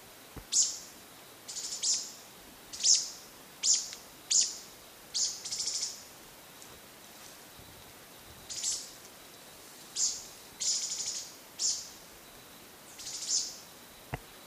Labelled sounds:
White-bibbed Antbird (Myrmoderus loricatus)